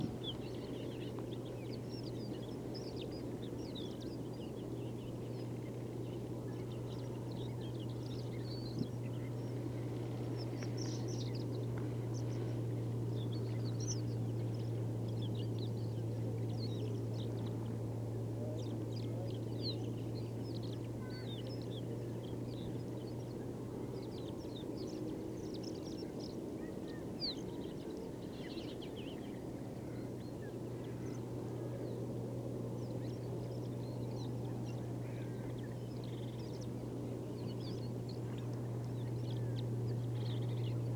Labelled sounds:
Horned Lark (Eremophila alpestris)
- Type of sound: song
- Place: Saint-Quentin-en-Tourmont, Somme, Picardy, France
- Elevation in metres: 10
- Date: 2018-12-27 09:00